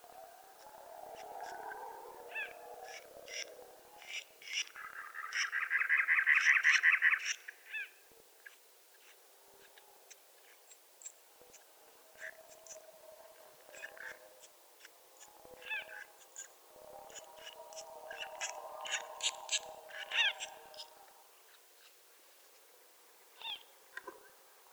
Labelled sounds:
Cactus Wren (Campylorhynchus brunneicapillus)